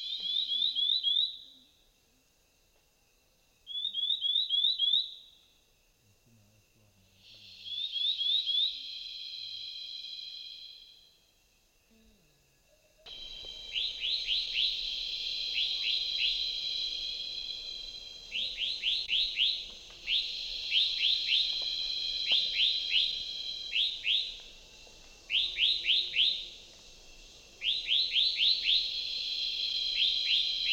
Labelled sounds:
Fraser's Rufous Thrush (Stizorhina fraseri)